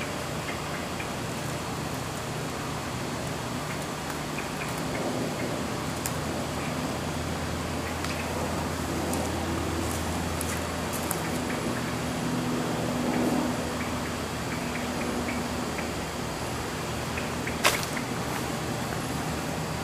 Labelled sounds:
Pale Thrush (Turdus pallidus)
- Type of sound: call